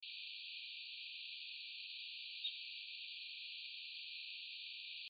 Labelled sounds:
Ortolan Bunting (Emberiza hortulana)
- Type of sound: flight call
- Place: Lommel, Limburg, Vlaanderen, Belgium
- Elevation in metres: 50
- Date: 2018-09-02 02:46